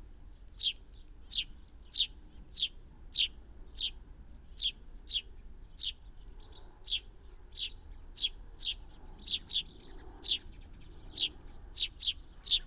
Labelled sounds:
Eurasian Tree Sparrow (Passer montanus)
- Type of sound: call